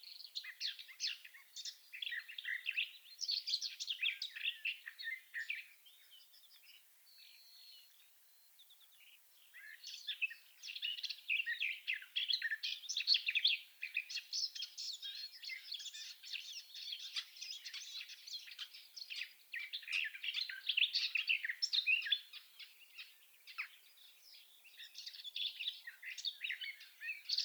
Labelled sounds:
Garden Warbler (Sylvia borin)
- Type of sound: song